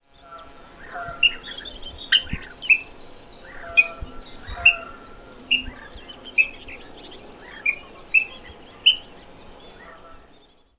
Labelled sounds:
Water Rail (Rallus aquaticus)
- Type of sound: call
- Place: Broadland (near Strumpshaw), Norfolk, England, United Kingdom
- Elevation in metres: 0
- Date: 2017-05-11 07:30